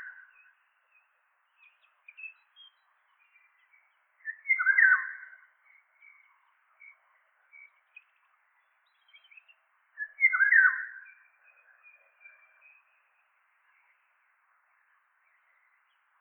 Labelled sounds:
Eurasian Golden Oriole (Oriolus oriolus)
- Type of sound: song